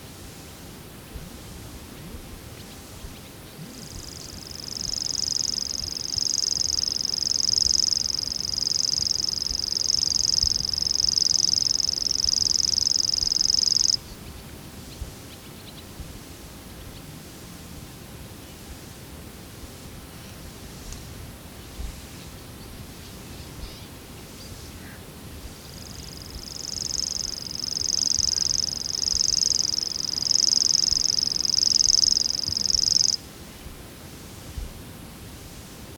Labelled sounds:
Common Grasshopper Warbler (Locustella naevia)
- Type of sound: song